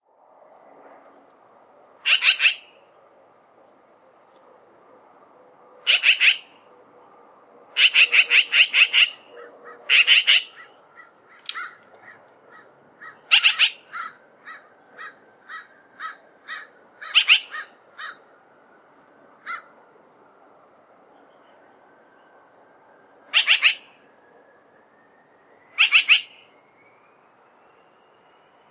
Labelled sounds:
Black-billed Magpie (Pica hudsonia)
- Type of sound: call
- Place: Logan, Cache County, Utah, United States
- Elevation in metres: 1400
- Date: 2014-09-11 12:32
- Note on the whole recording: eBird checklist